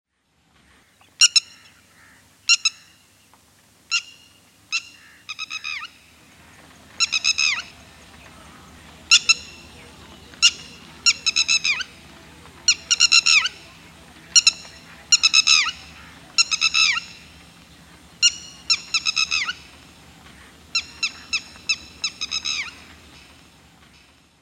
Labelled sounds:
Red-wattled Lapwing (Vanellus indicus)
- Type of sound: song
- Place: Chashma, Pakistan
- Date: 1996-07-16